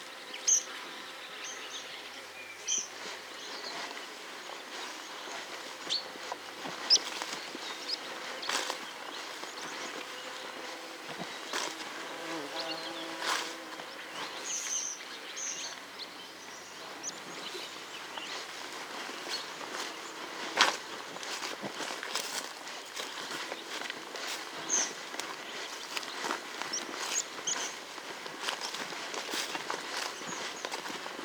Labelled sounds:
Tree Pipit (Anthus trivialis)
- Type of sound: flight call
- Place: Rogliano, Haute-Corse, Corse, France
- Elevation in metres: 0
- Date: 2019-04-16 07:00